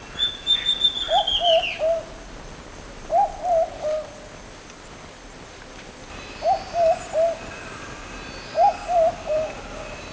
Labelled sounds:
Plumbeous Pigeon (Patagioenas plumbea)
- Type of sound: song
- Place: Noel Kempff Mercado National Park, La Laja, Bolivia
- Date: 2002-11-24 08:30
- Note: Recording (but not sound of interest) edited. series of vocalisations not at nat rate due to edits. Habitat: . Ref: NKM11A90